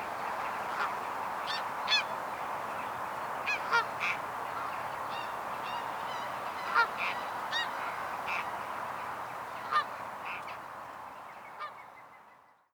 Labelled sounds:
Greylag Goose (Anser anser)